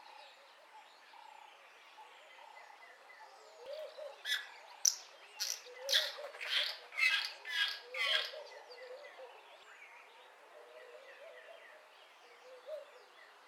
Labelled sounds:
Lesser Striped Swallow (Cecropis abyssinica)
- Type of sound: song